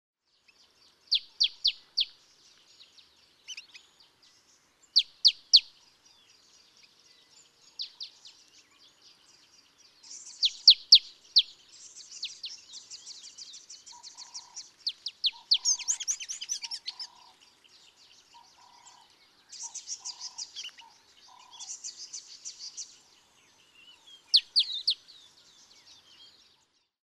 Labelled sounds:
Malachite Sunbird (Nectarinia famosa)
- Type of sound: call
- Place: Paarl Mountain area, Paarl, Western Cape, South Africa
- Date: 2017-09-17 08:00